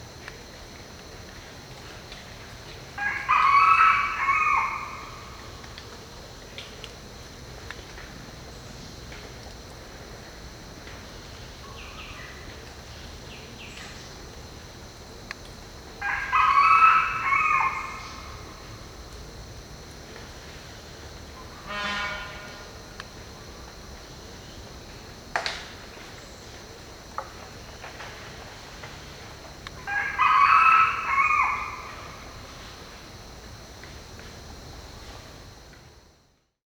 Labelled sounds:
Red Junglefowl (Gallus gallus)
- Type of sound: song